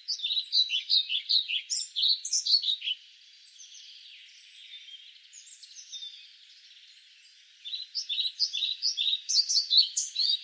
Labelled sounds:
European Pied Flycatcher (Ficedula hypoleuca)
- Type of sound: song